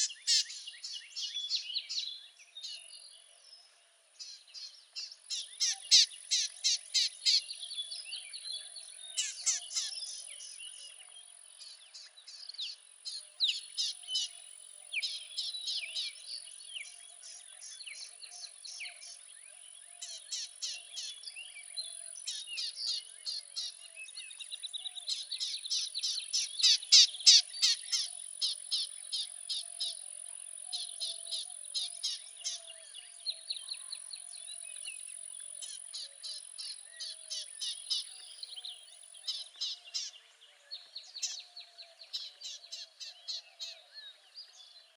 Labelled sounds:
Bell's Vireo (Vireo bellii)
- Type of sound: scold